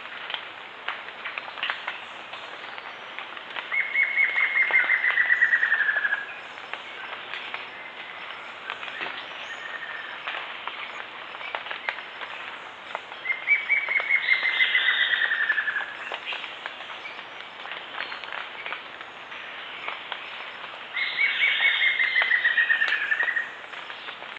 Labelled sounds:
Plain Antvireo (Dysithamnus mentalis)
- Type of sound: song